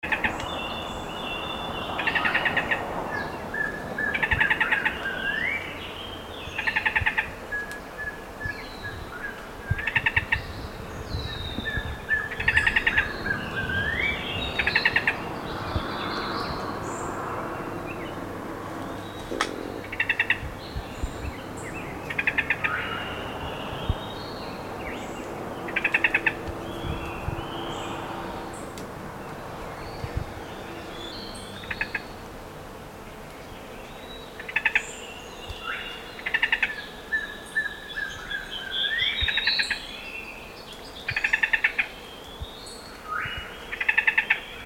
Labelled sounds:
Henna-hooded Foliage-gleaner (Clibanornis erythrocephalus)
- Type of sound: call
- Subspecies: erythrocephalus
- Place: Reserva Jurupe, Ecuador
- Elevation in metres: 310
- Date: 2009-01-28 08:00